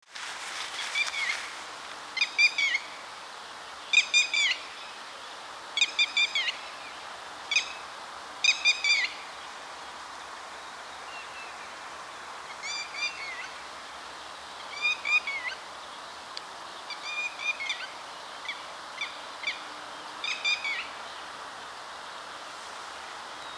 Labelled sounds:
Red-wattled Lapwing (Vanellus indicus)
- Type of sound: call, flight call
- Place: Shinas, Al Batinah, Oman
- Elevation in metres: 0
- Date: 2018-02-04 09:30